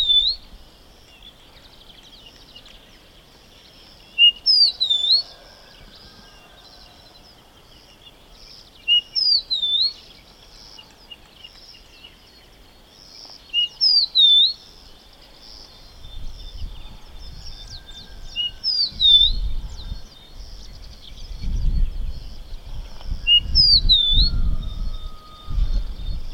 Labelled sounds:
Rufous-naped Lark (Mirafra africana)
- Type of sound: call